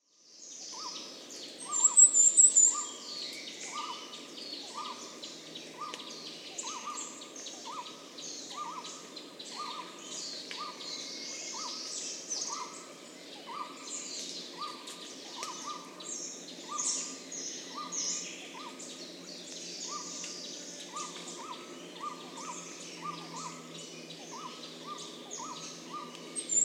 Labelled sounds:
Chestnut-crowned Warbler (Phylloscopus castaniceps)
- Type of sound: song
- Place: Doi Inthanon National Park, Chiang Mai, Thailand
- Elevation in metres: 1600
- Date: 2014-12-10 08:00
- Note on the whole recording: Three song phrases